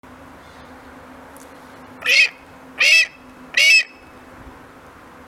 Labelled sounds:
Rufous-tailed Hawk (Buteo ventralis)
- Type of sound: call
- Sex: female
- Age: adult
- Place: Reserva Natural El Natri, Arauco, Bío Bío, Chile
- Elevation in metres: 120
- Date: 2016-09-15 04:00
- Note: Adult female call